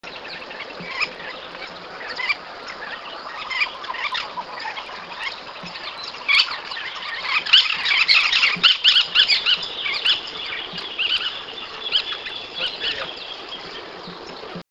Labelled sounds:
White-eared Parakeet (Pyrrhura leucotis)
- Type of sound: call, flight call
- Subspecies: leucotis
- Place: Reserva Natural da Vale - Linhares, Espirito Santo, Brazil
- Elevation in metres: 50
- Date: 2009-01-23 09:35